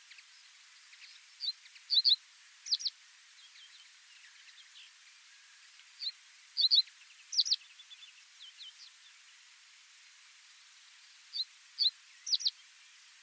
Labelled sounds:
Common Reed Bunting (Emberiza schoeniclus)
- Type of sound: song